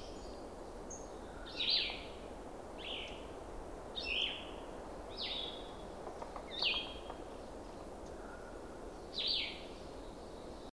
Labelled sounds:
Cassin's Vireo (Vireo cassinii)
- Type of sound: song